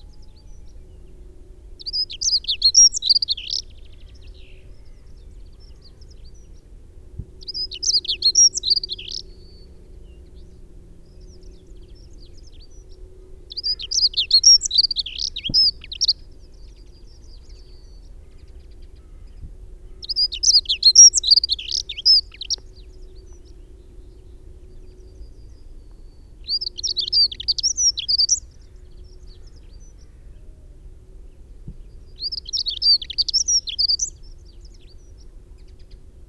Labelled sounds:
Dunnock (Prunella modularis)
- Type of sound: call